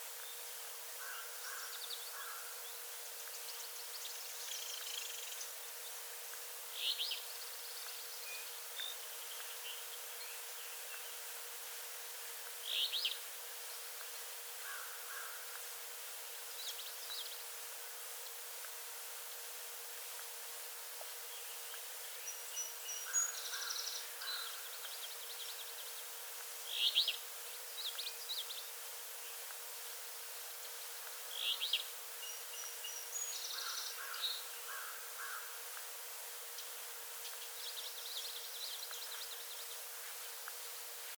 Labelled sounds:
Alder Flycatcher (Empidonax alnorum)
- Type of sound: song